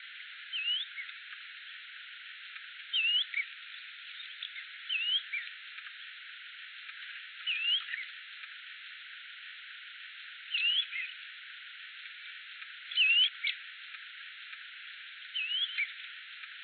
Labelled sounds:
White-browed Scrub Robin (Cercotrichas leucophrys)
- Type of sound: song
- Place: Arusha Region, Tanzania
- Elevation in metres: 1600
- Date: 2018-06-12 11:00
- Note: In a wooded area very rich in species : Oena capensis, Laniarius funebris, Agapornis fischeri, Camaroptera brevicaudata, Cisticola chiniana, ... Could it be White-browed Scrub Robin (Cercotrichas leucophrys)? id confirmation by Isaac Kilusu